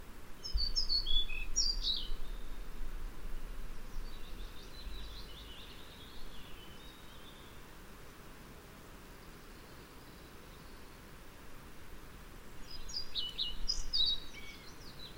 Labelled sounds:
European Pied Flycatcher (Ficedula hypoleuca)
- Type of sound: song
- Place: Great Britain (near Lowgill), Lancashire, England, United Kingdom
- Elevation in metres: 150
- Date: 2021-05-30 11:45